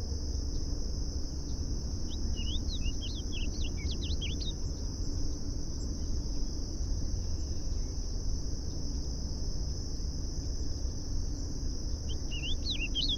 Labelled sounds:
Grey-crowned Yellowthroat (Geothlypis poliocephala)
- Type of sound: song